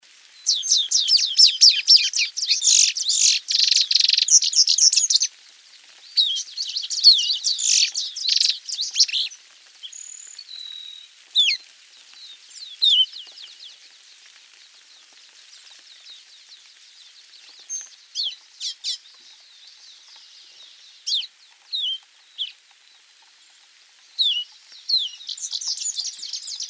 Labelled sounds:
Plumbeous Seedeater (Sporophila plumbea)
- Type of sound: call, song, complex song and calls
- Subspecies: plumbea
- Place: Parque Nacional Serra da Canastra, São Roque de Minas, MG, Brazil
- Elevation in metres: 1350
- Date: 2002-10-30 07:24